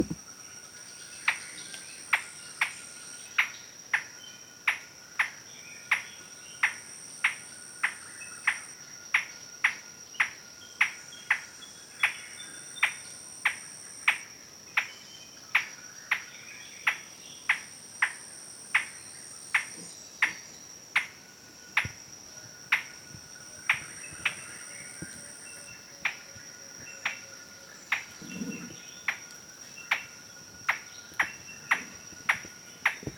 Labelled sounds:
Western Nicator (Nicator chloris)
- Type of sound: call
- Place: Djomo, Bayanga, Sangha-Mbare, Central African Republic
- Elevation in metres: 380
- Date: 2021-01-20 08:30